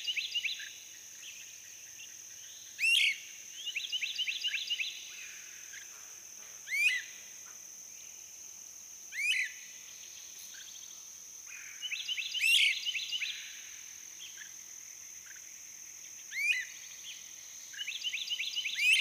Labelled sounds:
Great Crested Flycatcher (Myiarchus crinitus)
- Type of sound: dawn song